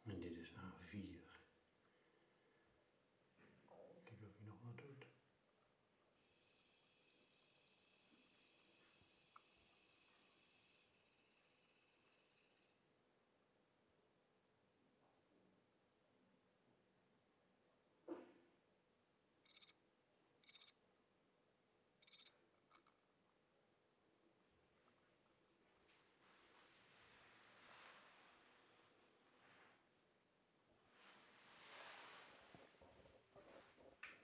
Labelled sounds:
Platycleis intermedia
- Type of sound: calling song